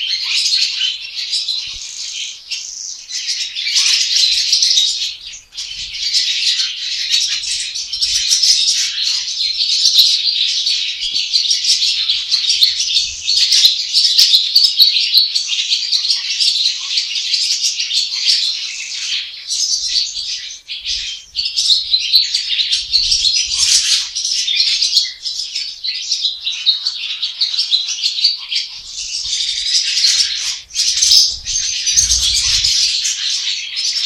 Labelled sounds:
Barn Swallow (Hirundo rustica)